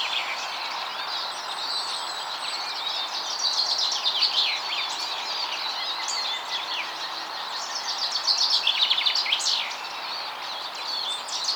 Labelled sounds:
Common Chaffinch (Fringilla coelebs)